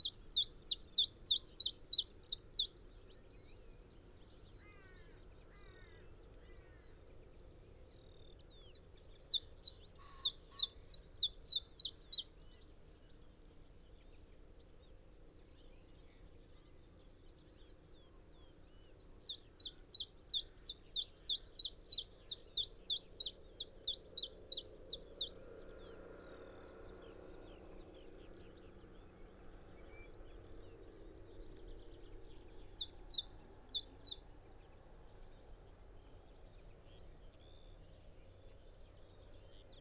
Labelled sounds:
Common Chiffchaff (Phylloscopus collybita)
- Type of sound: song